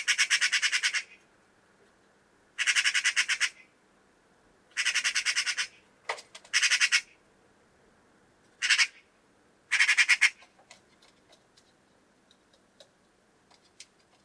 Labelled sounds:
Hooded Crow (Corvus cornix)
- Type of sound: call